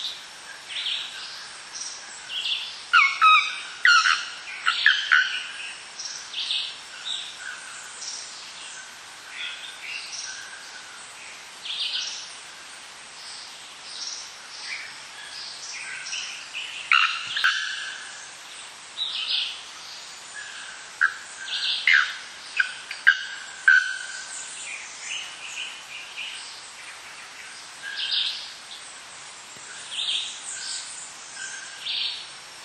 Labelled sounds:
Bare-throated Bellbird (Procnias nudicollis)